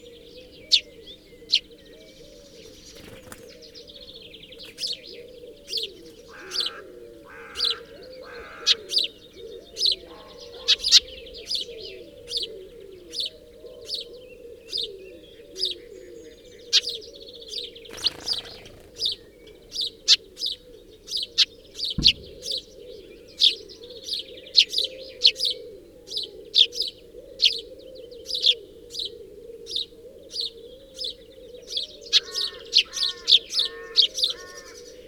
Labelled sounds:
Eurasian Tree Sparrow (Passer montanus)
- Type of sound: call
- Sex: female, male
- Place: Ryedale District (near Helperthorpe), North Yorkshire, England, United Kingdom
- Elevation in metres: 80
- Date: 2013-06-14 04:40